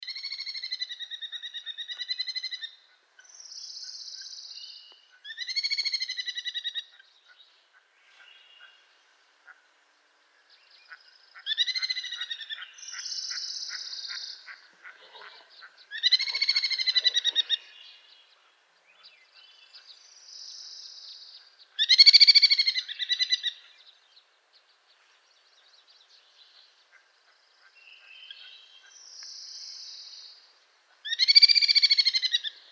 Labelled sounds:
Merlin (Falco columbarius)
- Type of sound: call
- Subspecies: suckleyi
- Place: Meziadin Lake Provincial Park, British Columbia, Canada
- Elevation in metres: 260
- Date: 2014-06-25 06:40
- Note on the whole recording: 10th recording of long series of a nesting pair; shorter calls certainly came from adults; calls that sounded like begging calls came from a bird that was not seen well but could fly and was adult sized (it is late June; could be fledged begging young); this recording: adult